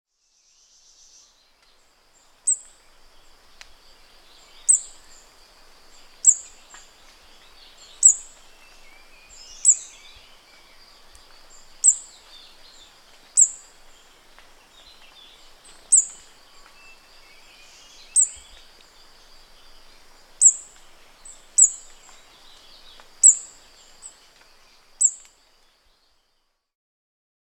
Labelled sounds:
Fire-breasted Flowerpecker (Dicaeum ignipectus)
- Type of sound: call
- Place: Tam Dao, Vietnam
- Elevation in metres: 800